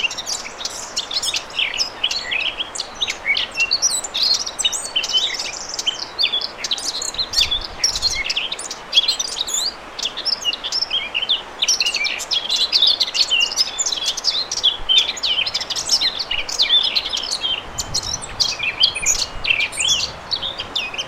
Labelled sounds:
Eurasian Blackcap (Sylvia atricapilla)